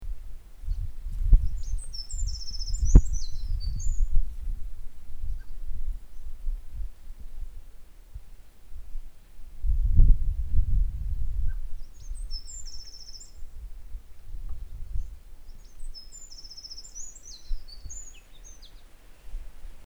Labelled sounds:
Eurasian Wren (Troglodytes troglodytes)
- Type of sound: song
- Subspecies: zetlandicus
- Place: West Burrafirth, Shetland Islands, Scotland, United Kingdom
- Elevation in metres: 40
- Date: 2022-08-31 07:30
- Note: Three song phrases from bird in large garden